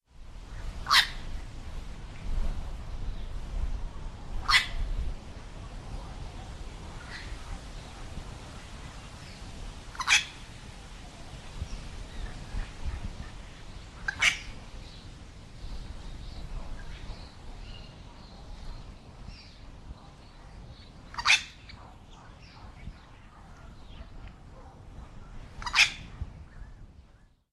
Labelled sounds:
Little Wattlebird (Anthochaera chrysoptera)
- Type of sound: call
- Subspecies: chrysoptera
- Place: Chiltern Road, Ingleside, New South Wales, Australia
- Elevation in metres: 140
- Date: 2014-07-19 11:30